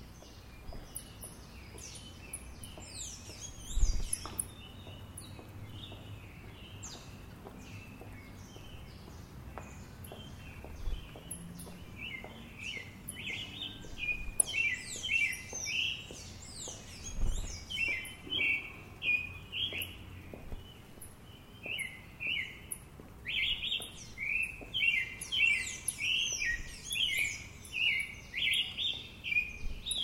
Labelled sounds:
Black-billed Thrush (Turdus ignobilis)
- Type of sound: dawn song